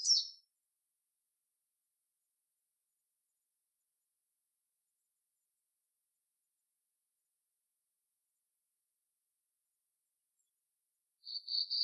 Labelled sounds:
Townsend's Warbler (Setophaga townsendi)
- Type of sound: song